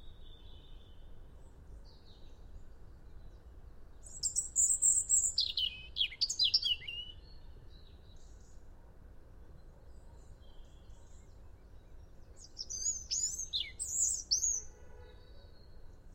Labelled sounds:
European Robin (Erithacus rubecula)
- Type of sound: song